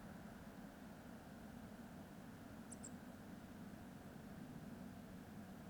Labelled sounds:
Song Thrush (Turdus philomelos)
- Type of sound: aberrant, nocturnal flight call
- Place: Tychy Hetmańska (near Tychy), Tychy, śląskie, Poland
- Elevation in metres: 260
- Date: 2021-09-26 05:32
- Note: Nocturnal recording in the city, ZOOM H1n